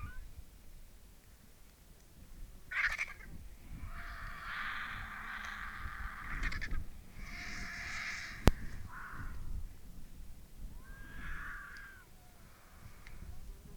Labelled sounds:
Griffon Vulture (Gyps fulvus)
- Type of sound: call